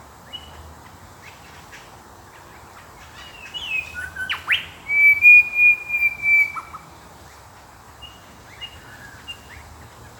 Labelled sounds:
Rufous Shrikethrush (Colluricincla rufogaster)
- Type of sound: song
- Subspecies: rufogaster
- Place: Aspley, Brisbane City, Queensland, Australia
- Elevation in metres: 30
- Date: 2020-10-19 08:48